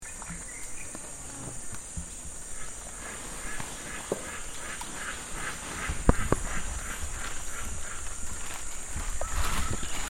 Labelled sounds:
White-thighed Hornbill (Bycanistes albotibialis)
- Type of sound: song
- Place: Lobeke National park, Gran Savanna camp, Cameroon
- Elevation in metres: 400
- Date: 2019-03-14 17:00
- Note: A group of three individuals (perhaps males) foraging and calling from canopy on a emergent canopy tree in forest interior. They were doing short movements between the branches. Recording distance was 15 meters